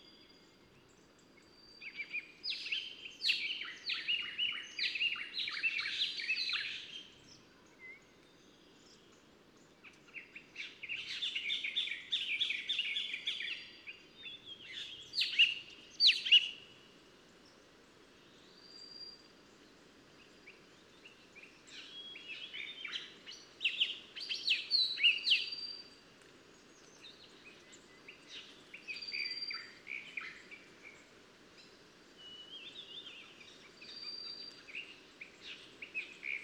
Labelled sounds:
Bronzed Drongo (Dicrurus aeneus)
- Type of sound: song